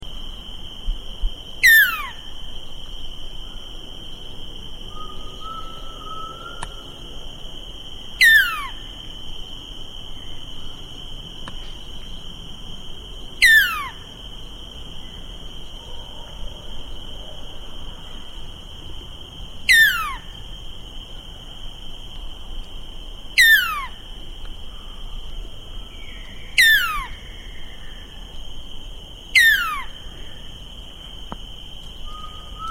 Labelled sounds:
Buff-throated Woodcreeper (Xiphorhynchus guttatus)
- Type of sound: song
- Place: Goiânia, Goiás., Brazil
- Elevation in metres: 670
- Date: 2009-08-18 18:20